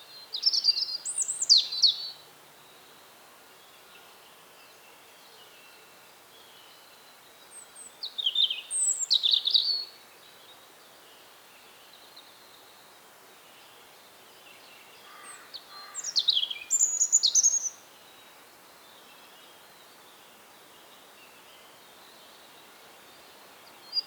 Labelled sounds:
European Robin (Erithacus rubecula)
- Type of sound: song